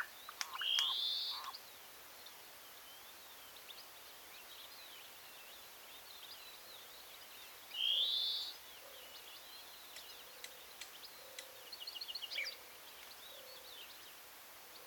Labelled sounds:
European Bee-eater (Merops apiaster)